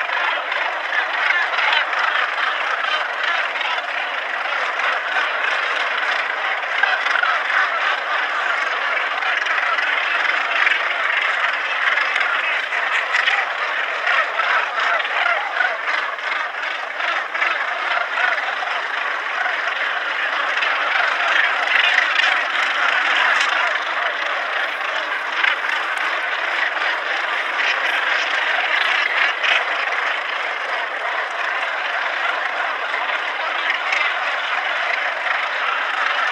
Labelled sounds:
Northern Gannet (Morus bassanus)
- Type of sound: call